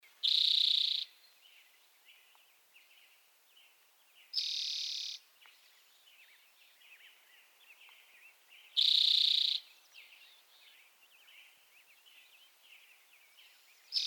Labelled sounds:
Spotted Towhee (Pipilo maculatus)
- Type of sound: song
- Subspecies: megalonyx
- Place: Santa Ana River Valley, San Bernardino Mountains, United States
- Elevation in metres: 1800
- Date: 2001-06-03 05:00